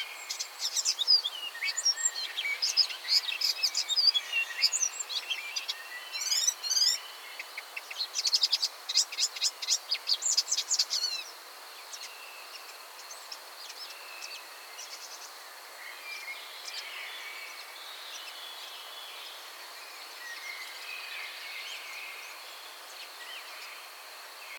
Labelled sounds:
Icterine Warbler (Hippolais icterina)
- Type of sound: song